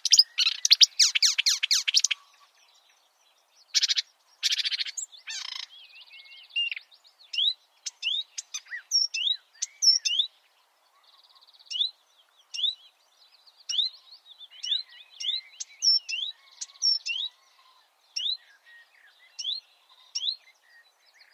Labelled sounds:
Marsh Warbler (Acrocephalus palustris)
- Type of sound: song